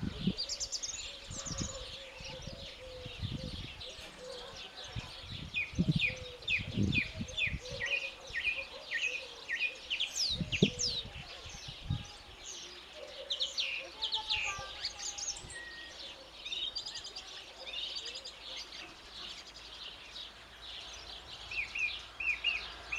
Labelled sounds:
Song Thrush (Turdus philomelos)
- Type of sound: song